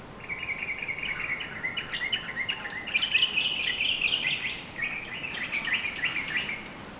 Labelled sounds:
Yellow-vented Bulbul (Pycnonotus goiavier)
- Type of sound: call
- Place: Taman Wisata Alam Mangrove Angke Kapuk, Indonesia
- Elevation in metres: 0
- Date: 2019-06-23 09:00
- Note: HPF applied -6dB